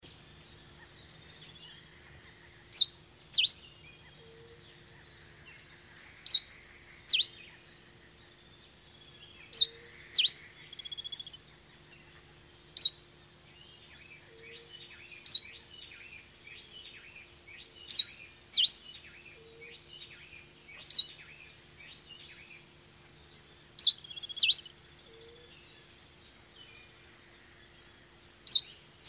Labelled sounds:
Santa Marta Brushfinch (Atlapetes melanocephalus)
- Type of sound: song
- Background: Geotrygon linearis (song), Cranioleuca hellmayri (song), Micrastur ruficollis (call), Turdus flavipes (song), Henicorhina (song), Amazona mercenaria (calls)
- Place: Magdalena: San Lorenzo ridge, Sierra Nevada de Santa Marta, Colombia
- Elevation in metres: 1950
- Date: 2007-02-11 06:00
- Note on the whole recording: Humid forest. Krabbe (2008) cut 2. Tape reference: A 118-133